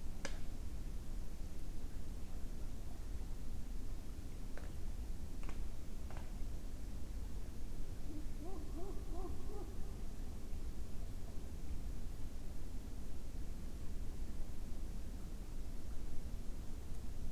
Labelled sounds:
Long-eared Owl (Asio otus)